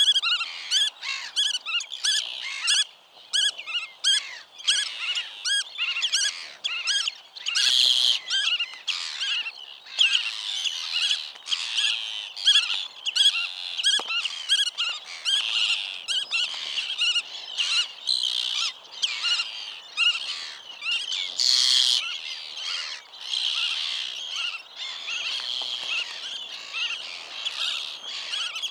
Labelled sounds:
Arctic Tern (Sterna paradisaea)